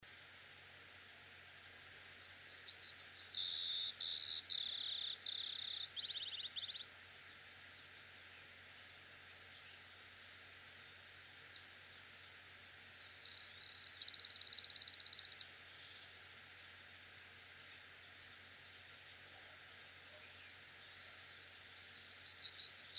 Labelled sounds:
Grassland Yellow Finch (Sicalis luteola)
- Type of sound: song
- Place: Olmué, Quinta Región, Chile
- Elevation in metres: 700
- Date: 2012-09-02 11:00